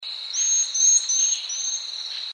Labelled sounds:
Buff-banded Tyrannulet (Mecocerculus hellmayri)
- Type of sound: call
- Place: Tariquia, Los Pinos, Tarija, Bolivia
- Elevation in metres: 1700
- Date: 2005-01-19 7:45